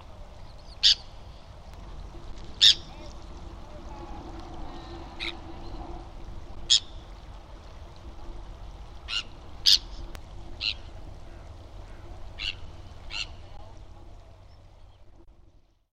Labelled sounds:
Sandwich Tern (Thalasseus sandvicensis)